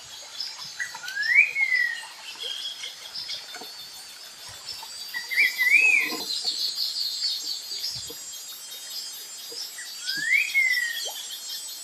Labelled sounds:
Slate-colored Grosbeak (Saltator grossus)
- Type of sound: song
- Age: adult
- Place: Sinop, Mato Grosso, Estrada Clotilde, Brazil
- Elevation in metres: 380
- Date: 2022-09-21 10:34
- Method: in the hand